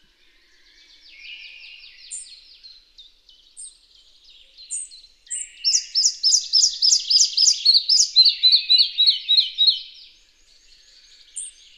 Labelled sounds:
Red-breasted Flycatcher (Ficedula parva)
- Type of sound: song